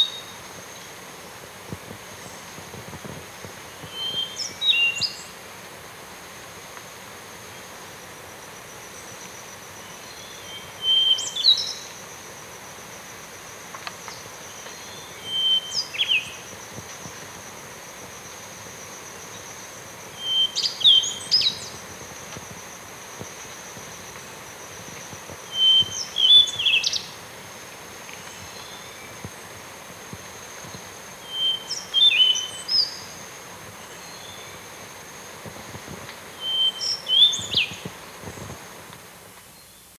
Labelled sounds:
Rufous-brown Solitaire (Cichlopsis leucogenys)
- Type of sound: song